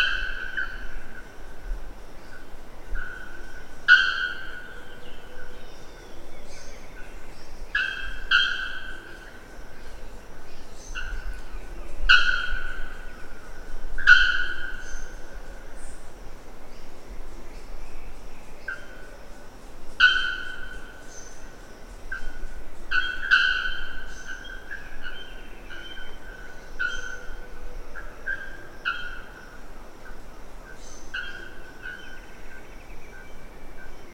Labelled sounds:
Bare-throated Bellbird (Procnias nudicollis)
- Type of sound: song